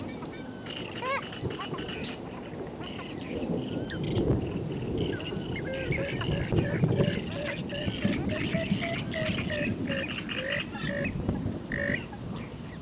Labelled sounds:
Western Swamphen (Porphyrio porphyrio)
- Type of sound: call
- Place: Baix Ebre (near L'Ampolla), Tarragona, Catalunya, Spain
- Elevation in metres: 0
- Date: 2022-07-06 18:00